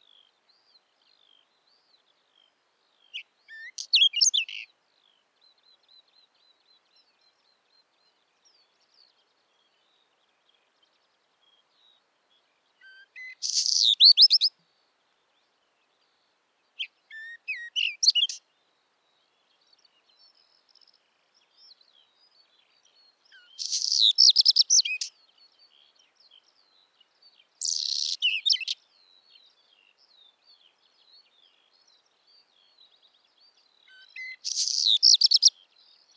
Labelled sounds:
Whinchat (Saxicola rubetra)
- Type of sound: song